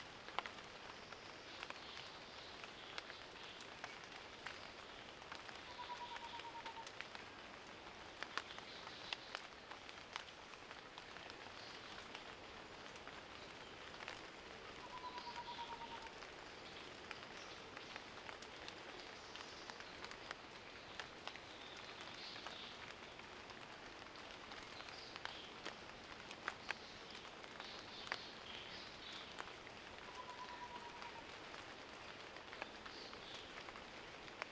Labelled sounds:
Chestnut-winged Babbler (Cyanoderma erythropterum)
- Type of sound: call